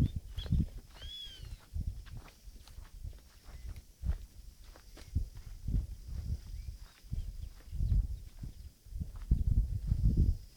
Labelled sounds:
White-eyed Buzzard (Butastur teesa)
- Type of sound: flight call